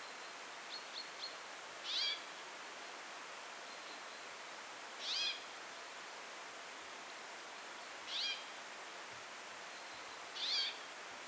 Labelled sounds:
Brambling (Fringilla montifringilla)
- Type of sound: call